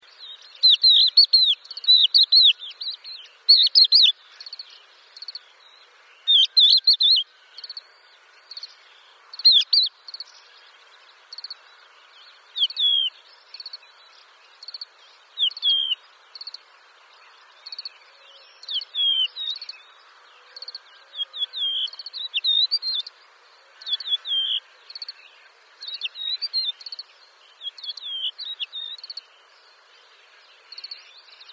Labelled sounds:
Crested Lark (Galerida cristata)
- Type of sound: call, song
- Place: Saneja, La Cerdanya, Catalonia, Spain
- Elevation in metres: 1200
- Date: 2013-06-30 08:10
- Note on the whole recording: Perched. In background insects